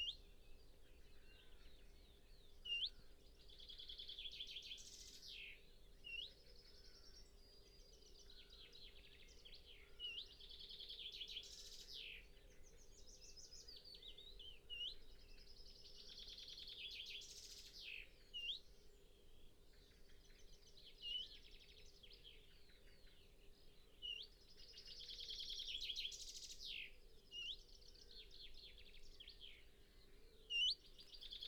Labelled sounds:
Willow Warbler (Phylloscopus trochilus)